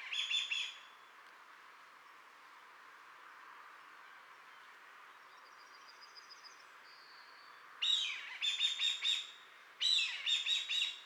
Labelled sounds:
Black Kite (Milvus migrans)